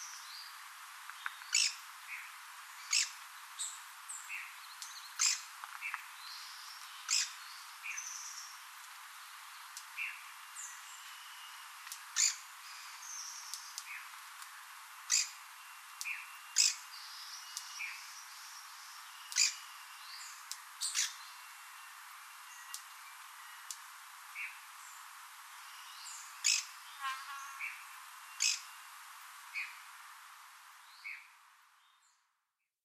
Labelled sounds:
Serra do Mar Tyrannulet (Phylloscartes difficilis)
- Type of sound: call